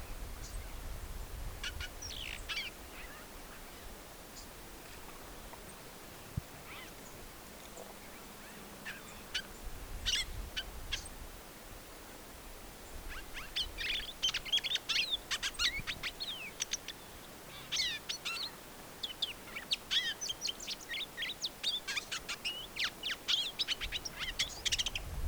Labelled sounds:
Thick-billed Siskin (Spinus crassirostris)
- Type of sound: song